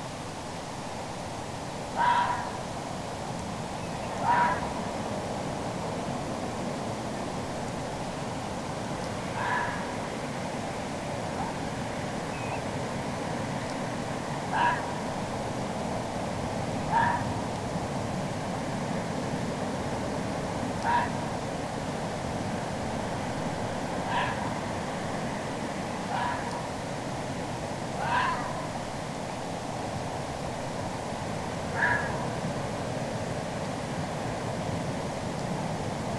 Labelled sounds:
Common Ringed Plover (Charadrius hiaticula)
- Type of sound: nocturnal flight call